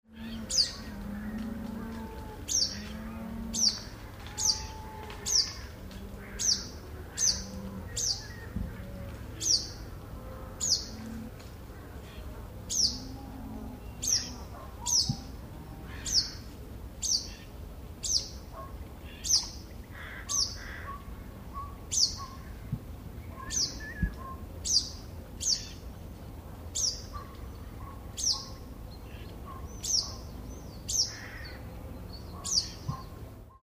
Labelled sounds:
White Wagtail (Motacilla alba)
- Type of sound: call
- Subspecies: alba
- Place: Kiskunhalas, Kiskunhalas District, Bács-Kiskun, Hungary
- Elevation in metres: 130
- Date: 2020-08-13 7:00